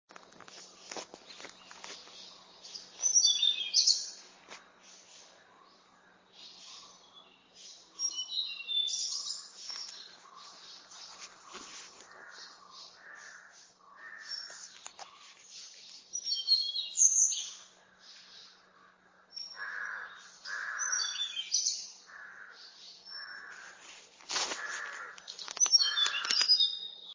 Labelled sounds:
Tickell's Blue Flycatcher (Cyornis tickelliae)
- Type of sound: song
- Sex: male
- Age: adult
- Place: IISc Bangalore, India
- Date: 2021-08-27 11:30